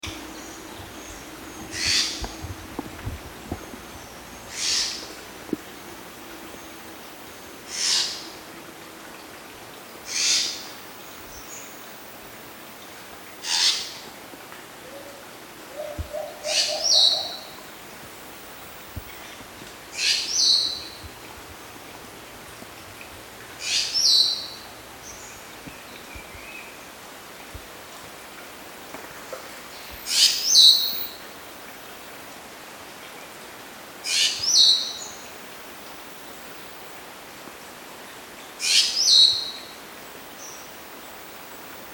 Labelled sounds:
Tablas Drongo (Dicrurus menagei)
- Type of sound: call
- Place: Dobdoban, San Agustin, Philippines
- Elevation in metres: 100